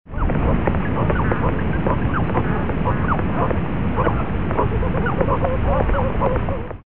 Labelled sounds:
White-tufted Grebe (Rollandia rolland)
- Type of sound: song
- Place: La Verdosa, 25 de Mayo, Buenos Aires, Argentina
- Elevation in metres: 25
- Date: 2001-10-20